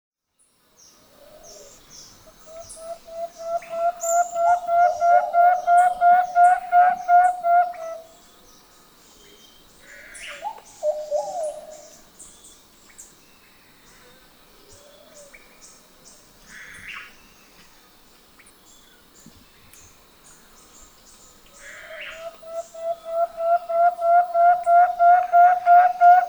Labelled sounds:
Plain-backed Antpitta (Grallaria haplonota)
- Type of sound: song
- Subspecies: chaplinae
- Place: Wildsumaco, 5km NW Guagua Sumaco, Napo, Ecuador
- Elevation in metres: 1450
- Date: 2011-02-14 7:00